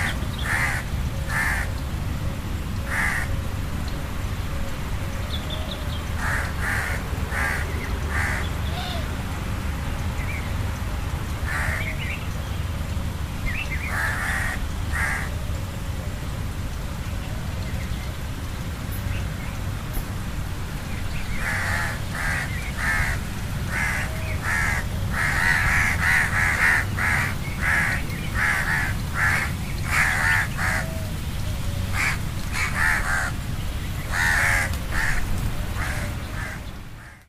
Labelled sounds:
House Crow (Corvus splendens)
- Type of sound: call